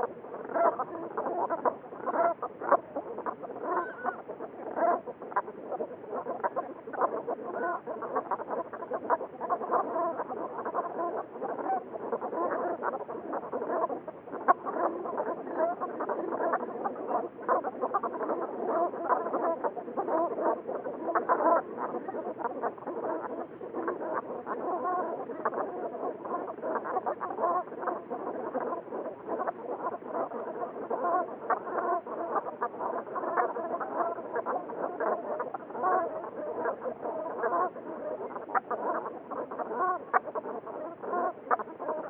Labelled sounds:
Brant Goose (Branta bernicla)